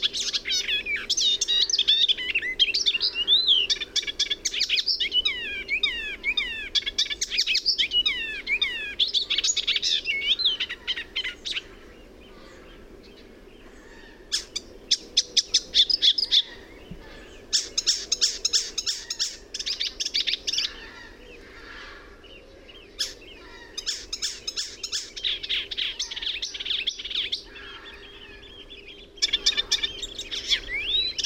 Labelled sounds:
Icterine Warbler (Hippolais icterina)
- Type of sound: song